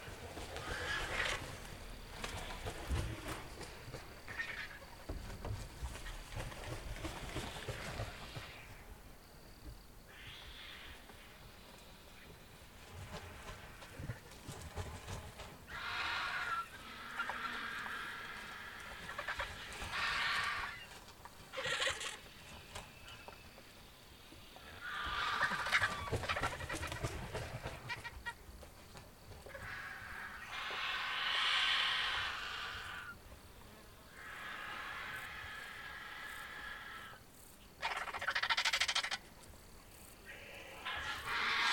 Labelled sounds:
Griffon Vulture (Gyps fulvus)
- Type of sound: call
- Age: adult
- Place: Arrondissement de Florac (near Saint-Pierre-des-Tripiers), Lozère, Occitanie, France
- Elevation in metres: 850
- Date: 2021-09-06 15:47
- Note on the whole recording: Last minutes of a group eating, the same event than XC677939